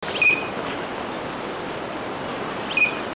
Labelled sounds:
Yellow-billed Teal (Anas flavirostris)
- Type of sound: song
- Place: Tambomachay - near Cusco city, Peru
- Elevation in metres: 3725
- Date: 2008-02-06 09:00
- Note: display/mating call